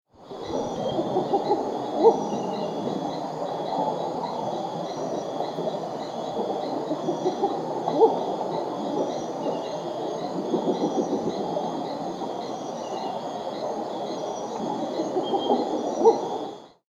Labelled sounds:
Black-banded Owl (Strix huhula)